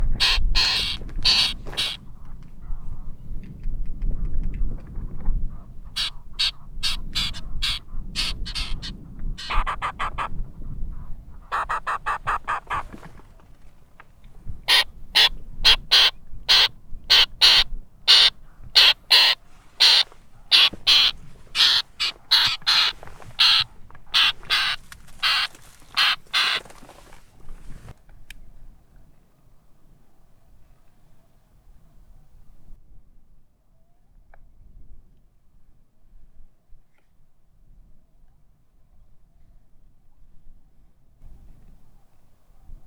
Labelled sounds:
Wilson's Storm Petrel (Oceanites oceanicus)
- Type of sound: song
- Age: adult
- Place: Mayes island, France
- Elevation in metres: 20
- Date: 2022-01-12 00:00